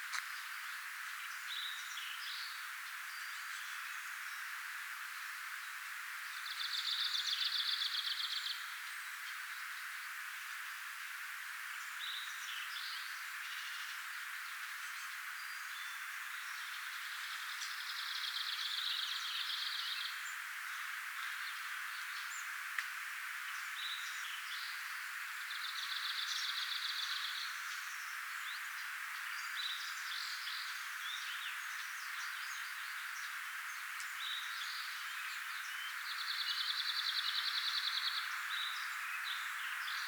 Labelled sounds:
Arctic Warbler (Phylloscopus borealis)
- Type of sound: song